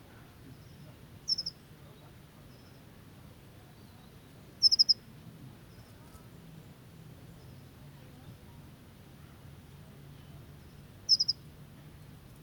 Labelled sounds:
Dunnock (Prunella modularis)
- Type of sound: call
- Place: Oosterend Terschelling, Terschelling, Friesland, Netherlands
- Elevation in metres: 0
- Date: 2015-09-20 09:30